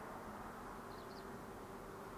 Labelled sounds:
Eurasian Skylark (Alauda arvensis)
- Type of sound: nocturnal flight call
- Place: Middelburg, Middelburg, Zeeland, Netherlands
- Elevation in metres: 0
- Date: 2020-05-08 0:13